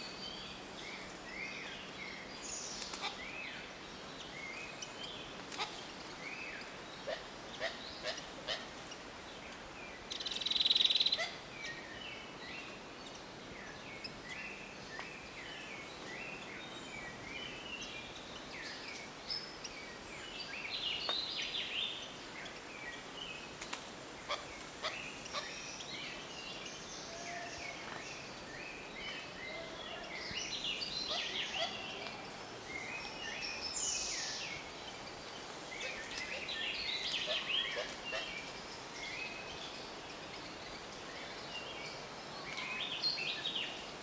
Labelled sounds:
Island Bronze-naped Pigeon (Columba malherbii)
- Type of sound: call